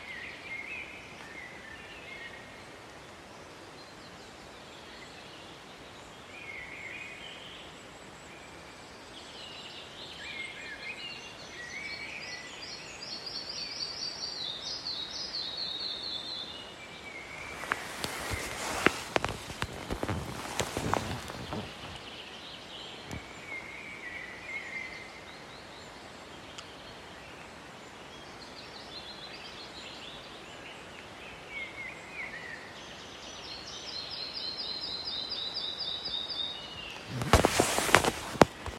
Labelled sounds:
Red-breasted Flycatcher (Ficedula parva)
- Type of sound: song